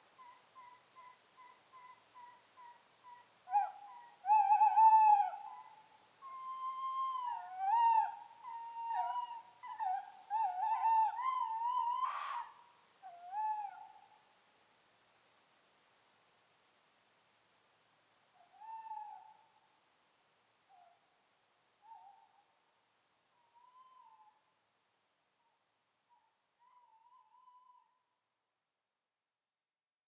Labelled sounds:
Tawny Owl (Strix aluco)